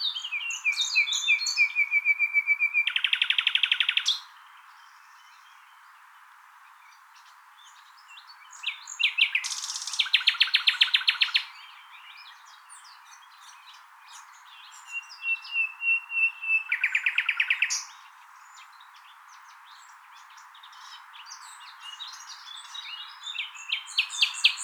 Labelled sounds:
Common Nightingale (Luscinia megarhynchos)
- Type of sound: song